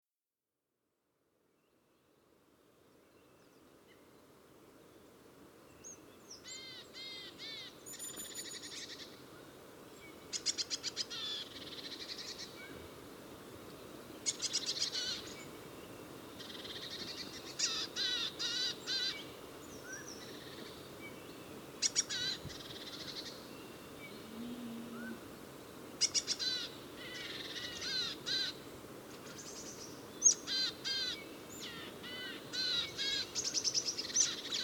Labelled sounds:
Willow Tit (Poecile montanus)
- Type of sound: call
- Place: Petäjävesi, Jyväskylä, Central Finland, Finland
- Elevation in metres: 130
- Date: 2007-07-21 06:00